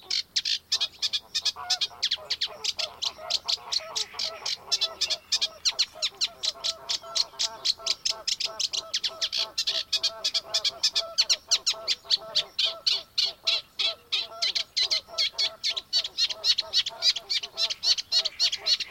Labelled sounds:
African Reed Warbler (Acrocephalus baeticatus)
- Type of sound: song